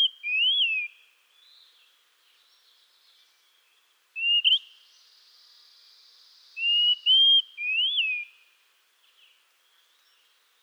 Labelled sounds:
Greater Pewee (Contopus pertinax)
- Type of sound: song